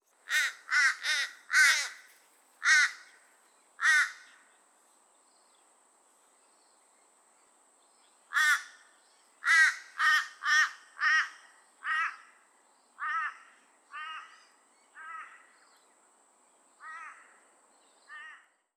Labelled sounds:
Torresian Crow (Corvus orru)
- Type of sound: call
- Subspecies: cecilae
- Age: adult, juvenile
- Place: Brisbane City Botanic Gardens (near Brisbane City), Brisbane City, Queensland, Australia
- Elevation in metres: 10
- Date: 2023-03-16 17:30